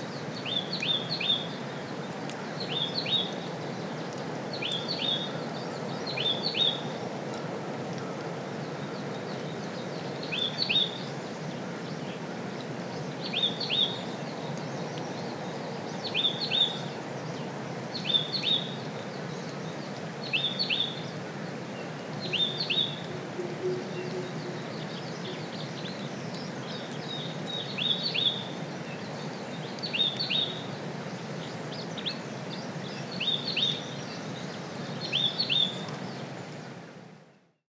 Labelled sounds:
Green Shrike-babbler (Pteruthius xanthochlorus)
- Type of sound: song